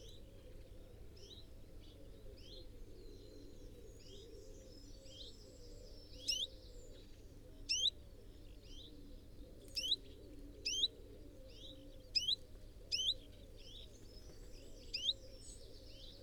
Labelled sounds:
Common Chiffchaff (Phylloscopus collybita)
- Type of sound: call